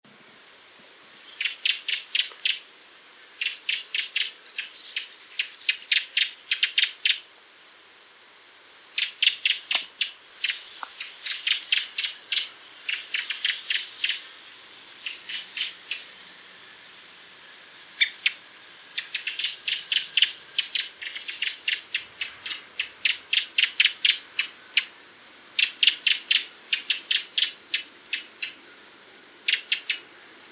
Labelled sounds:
Redwing (Turdus iliacus)
- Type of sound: alarm call, call
- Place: Asp, Steinkjer, Trøndelag, Norway
- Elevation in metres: 80
- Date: 2020-07-02 16:45